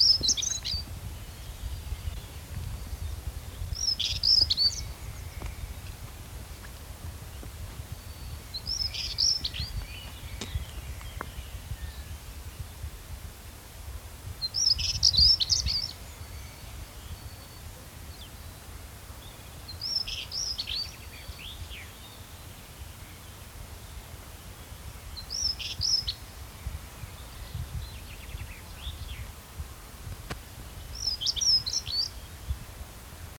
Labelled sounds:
European Stonechat (Saxicola rubicola)
- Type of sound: song